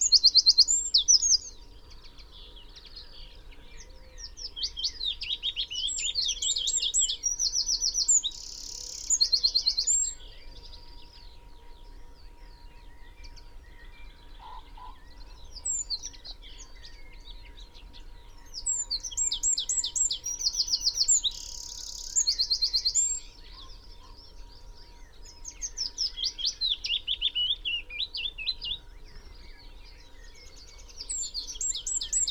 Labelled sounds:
Eurasian Wren (Troglodytes troglodytes)
- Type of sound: song